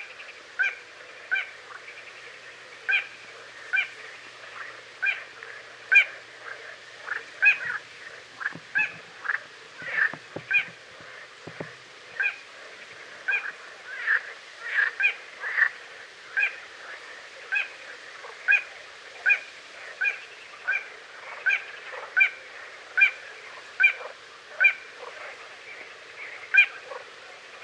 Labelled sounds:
Little Crake (Zapornia parva)
- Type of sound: song